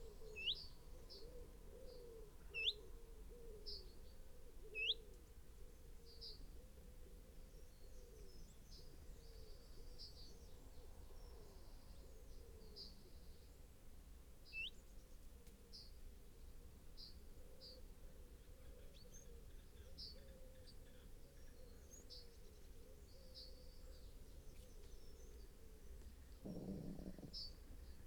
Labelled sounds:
Willow Warbler (Phylloscopus trochilus)
- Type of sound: call